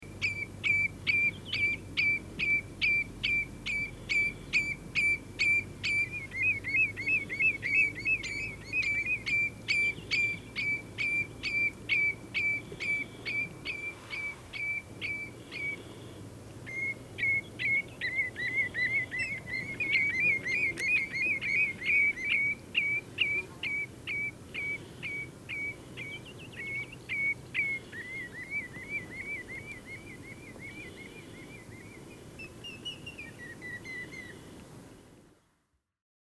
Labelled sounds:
Common Redshank (Tringa totanus)
- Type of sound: song
- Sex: female, male
- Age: adult
- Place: Folldal kommune, Innlandet, Norway
- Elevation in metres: 1000
- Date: 2021-06-09 14:50